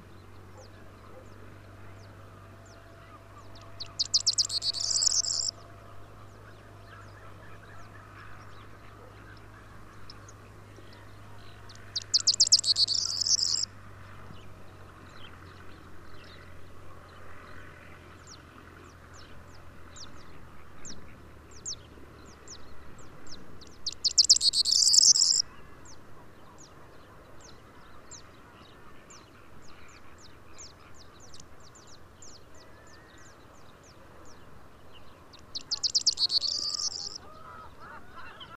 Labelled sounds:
Corn Bunting (Emberiza calandra)
- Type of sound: song